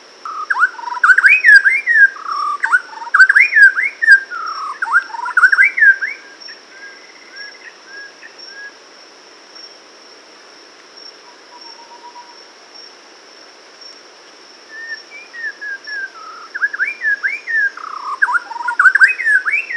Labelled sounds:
White-crowned Shama (Copsychus stricklandii)
- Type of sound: song